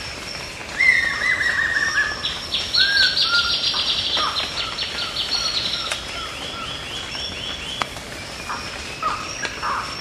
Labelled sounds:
Manu Antbird (Cercomacra manu)
- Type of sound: song